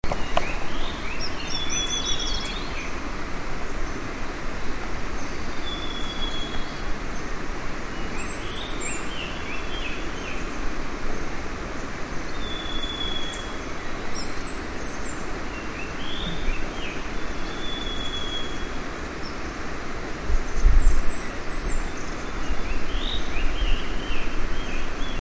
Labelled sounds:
Blue-capped Rock Thrush (Monticola cinclorhyncha)
- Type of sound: call
- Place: Shemgang, Bhutan
- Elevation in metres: 1150
- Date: 2011-04-14 6:36